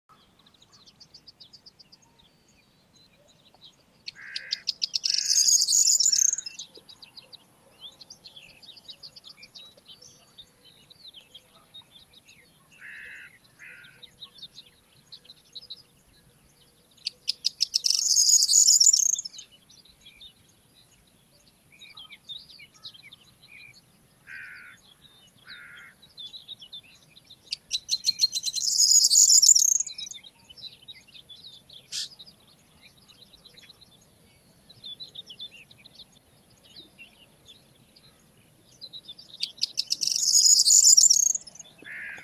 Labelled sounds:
Corn Bunting (Emberiza calandra)
- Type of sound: song
- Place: Oder-Spree (near Tauche), Brandenburg, Germany
- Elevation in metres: 60
- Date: 2019-06-09 06:16